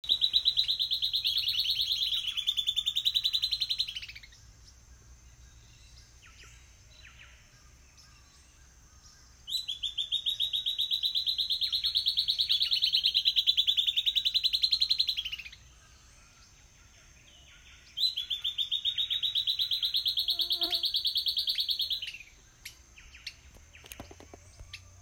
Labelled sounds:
Silvered Antbird (Sclateria naevia)
- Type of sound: song
- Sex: male
- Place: Centro de Investigación y Conservación de Río Los Amigos (CICRA), Peru
- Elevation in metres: 260
- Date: 2018-05-23 07:00